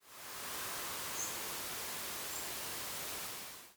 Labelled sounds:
European Robin (Erithacus rubecula)
- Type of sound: nocturnal flight call
- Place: Urbanização Mato Santo Espírito, Tavira, Faro, Portugal
- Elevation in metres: 30
- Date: 2020-10-18 01:31